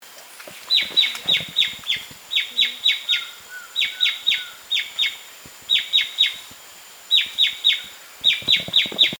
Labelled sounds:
Dot-winged Antwren (Microrhopias quixensis)
- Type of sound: call
- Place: Cristalino Lodge-Serra Viewpoint, Alta Floresta, Mato Grosso, Brazil
- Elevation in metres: 320
- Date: 2018-10-07 10:00